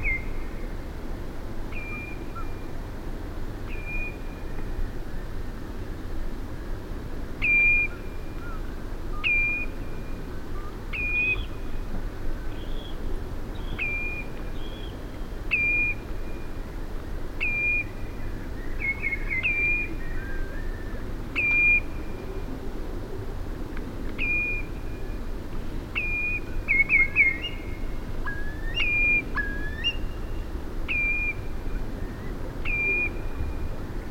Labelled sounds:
Common Greenshank (Tringa nebularia)
- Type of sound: call